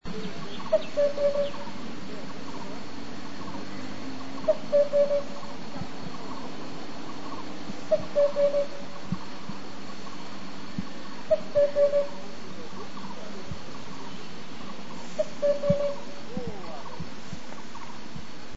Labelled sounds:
Sunda Cuckoo (Cuculus lepidus)
- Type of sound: song
- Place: Bukit Fraser, border of Pahang and Selangor, Malaysia
- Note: Maxwell road